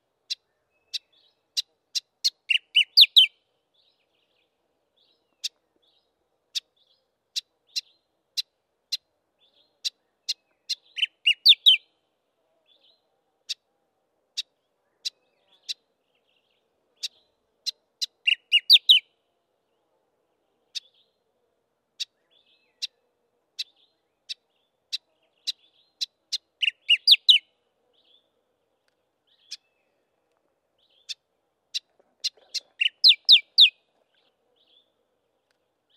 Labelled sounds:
Grey Sunbird (Cyanomitra veroxii)
- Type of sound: song